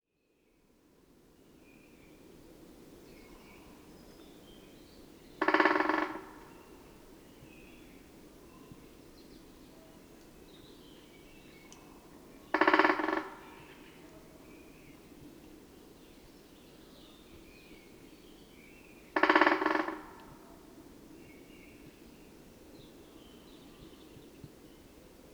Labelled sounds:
Great Spotted Woodpecker (Dendrocopos major)
- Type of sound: call, drumming
- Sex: male
- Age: adult
- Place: Tyresta National Park, Sweden
- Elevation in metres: 70
- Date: 2023-04-22 07:00